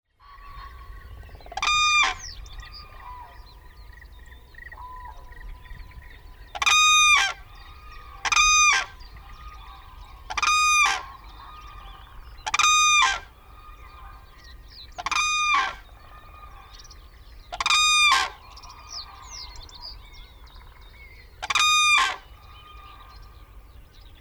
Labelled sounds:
Common Crane (Grus grus)
- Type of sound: song
- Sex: male
- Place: Gmina Kampinos (near Kampinos), warszawski zachodni, mazowieckie, Poland
- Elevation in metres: 90
- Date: 2020-04-17 9:00